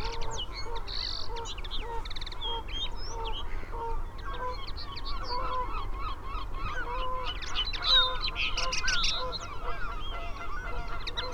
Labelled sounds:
Common Linnet (Linaria cannabina)
- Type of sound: song